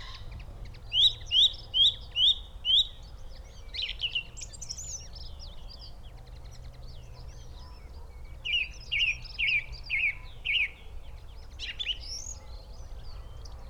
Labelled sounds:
Song Thrush (Turdus philomelos)
- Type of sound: song